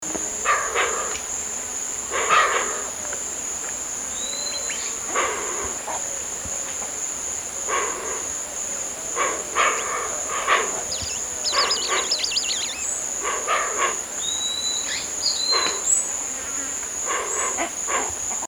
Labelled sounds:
Hoatzin (Opisthocomus hoazin)
- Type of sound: call
- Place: Amajari, State of Roraima, Brazil
- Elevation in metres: 130
- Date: 2019-01-26 07:30